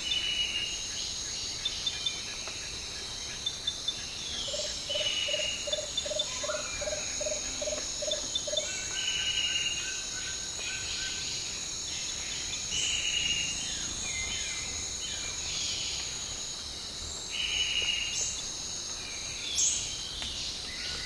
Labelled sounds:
Lemon-throated Barbet (Eubucco richardsoni)